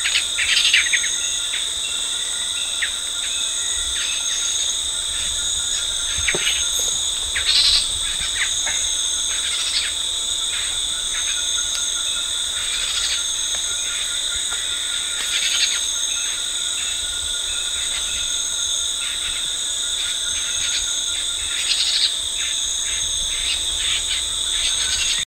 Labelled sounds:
Icterine Greenbul (Phyllastrephus icterinus)
- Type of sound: call